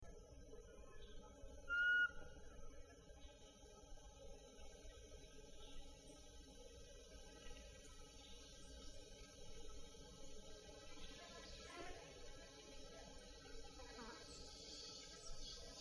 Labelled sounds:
Large-headed Flatbill (Ramphotrigon megacephalum)
- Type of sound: song
- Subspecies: bolivianum
- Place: Miracema do Tocantins, Tocantins, Brazil
- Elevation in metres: 240
- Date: 2016-12-10 09:06
- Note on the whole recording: In Semidecidual Estational Forest wih bamboo Guadua sp